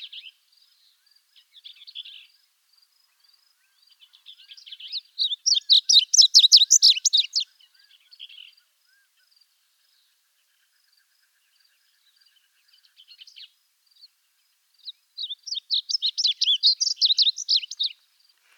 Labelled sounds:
Varied Bunting (Passerina versicolor)